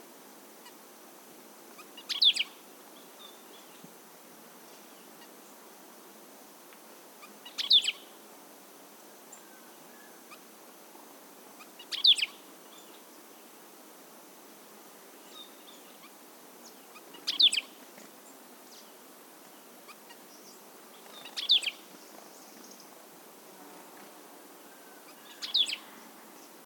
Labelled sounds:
Chestnut-breasted Chlorophonia (Chlorophonia pyrrhophrys)
- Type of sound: call